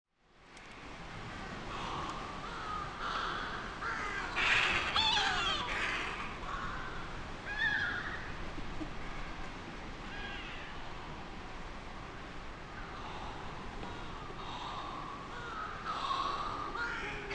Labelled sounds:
Balearic Shearwater (Puffinus mauretanicus)
- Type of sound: bachelors, flight call
- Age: adult
- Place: Balearic Islands, Balearic Islands, Spain
- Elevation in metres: 50
- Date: 1998-03-27 19:00
- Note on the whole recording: Birds flying arround the entrance of the cave where the nests are